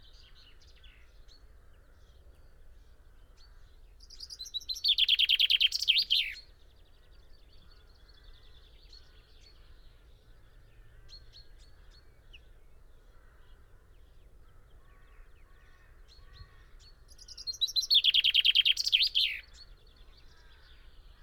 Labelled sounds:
Common Chaffinch (Fringilla coelebs)
- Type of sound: song